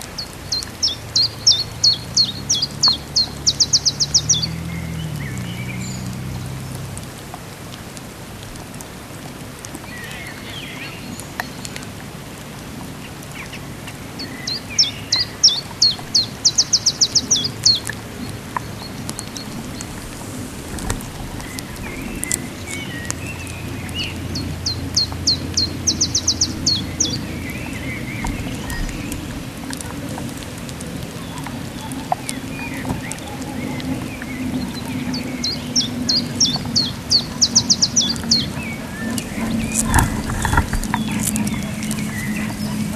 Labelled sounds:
Common Chiffchaff (Phylloscopus collybita)
- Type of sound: song